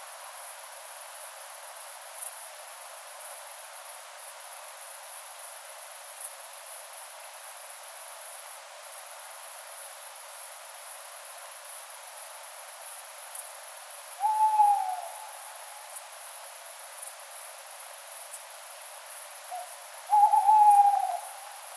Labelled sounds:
Tawny Owl (Strix aluco)
- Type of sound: song